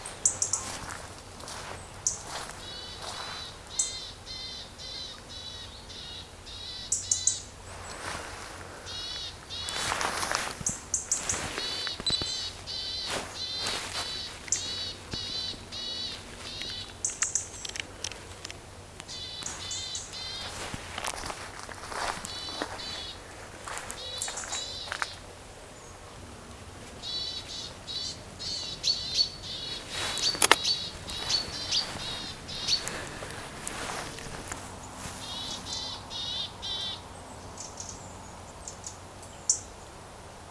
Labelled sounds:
Willow Tit (Poecile montanus)
- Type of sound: call
- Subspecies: salicarius
- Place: Ry, Skanderborg Municipality, Central Denmark Region, Denmark
- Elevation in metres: 30
- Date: 2021-10-19 10:00